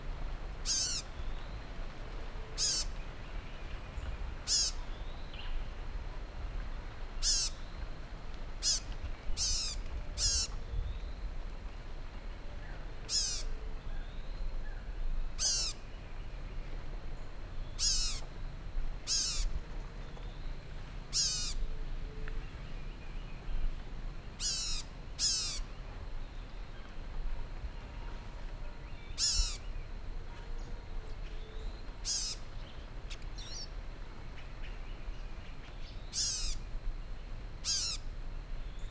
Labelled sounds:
Red-legged Honeycreeper (Cyanerpes cyaneus)
- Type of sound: call, song
- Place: Cayo; Moonracer Farm, Belize
- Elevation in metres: 285
- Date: 2016-05-10 17:30
- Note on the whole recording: High on exposed perch. Field Number: BZ2016 JRS 033